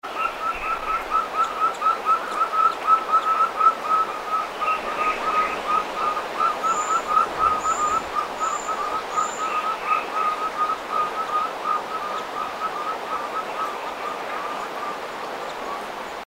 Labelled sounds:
Tody Motmot (Hylomanes momotula)
- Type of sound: call
- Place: Los Tarrales, Guatemala
- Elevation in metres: 1200
- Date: 2013-03-07 14:00
- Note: After imitation of call by our local guide